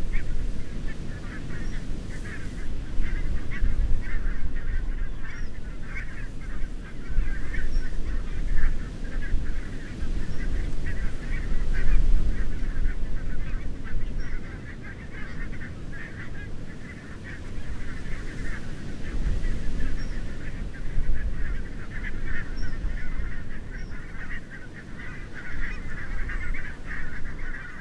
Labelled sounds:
Barnacle Goose (Branta leucopsis)